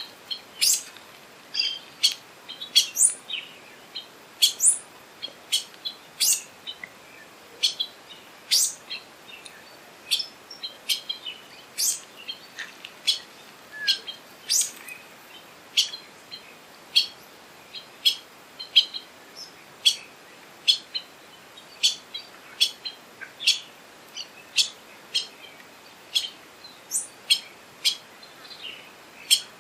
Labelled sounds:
White-lined Tanager (Tachyphonus rufus)